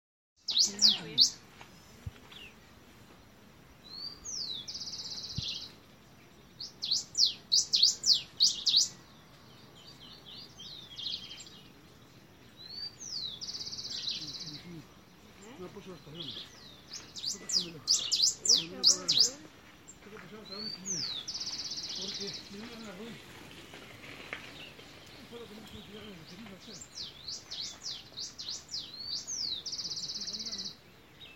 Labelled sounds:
Black-and-rufous Warbling Finch (Poospiza nigrorufa)
- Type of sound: song
- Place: Buenos Aires, Comuna 1, Buenos Aires, Argentina
- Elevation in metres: 1
- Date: 2018-11-25 10:00